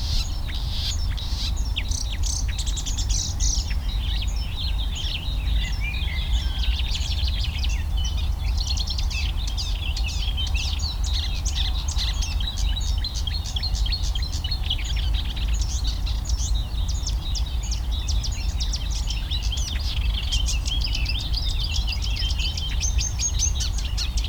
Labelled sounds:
Marsh Warbler (Acrocephalus palustris)
- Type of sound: song